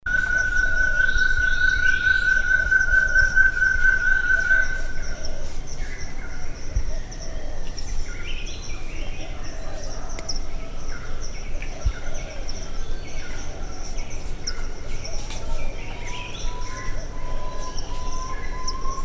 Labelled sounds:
Orange-necked Partridge (Arborophila davidi)
- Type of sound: song
- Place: Seima Biodiversity Conservation Area - trails behind HQ, Cambodia
- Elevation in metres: 160
- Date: 2012-03-18 07:10